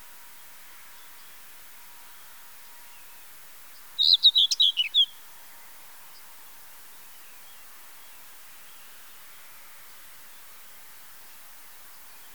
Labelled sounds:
Common Whitethroat (Curruca communis)
- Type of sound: song